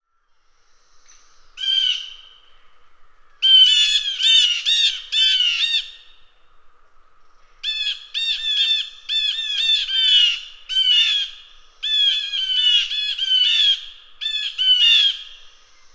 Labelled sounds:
Blue Jay (Cyanocitta cristata)
- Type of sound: call
- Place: Schoolhouse Gap Trail, Great Smoky Mountains NP, Tennessee, United States
- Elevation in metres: 490
- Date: 2008-05-21 18:08
- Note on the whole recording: Vocal Barred Owls and a nearby Red-shouldered Hawk may have gotten this small group of Blue Jays so excited